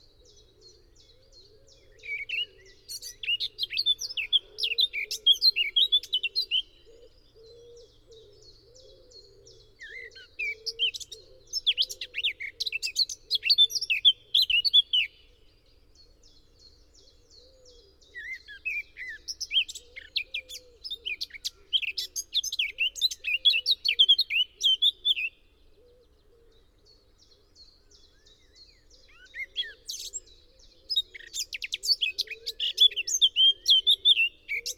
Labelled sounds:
Eurasian Blackcap (Sylvia atricapilla)
- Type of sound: song